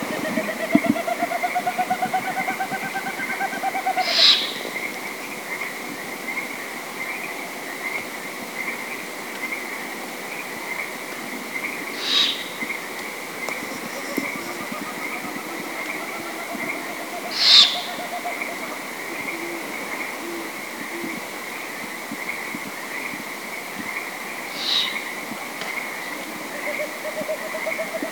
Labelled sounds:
Great Horned Owl (Bubo virginianus)
- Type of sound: begging call, call
- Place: Ferench Glen, Harney County, Oregon, United States
- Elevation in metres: 1300
- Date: 2016-05-14 21:30
- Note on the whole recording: Birds were seen during the day perched in the trees where this recording was made. The adult can be heard softly at :14 and more clearly at :18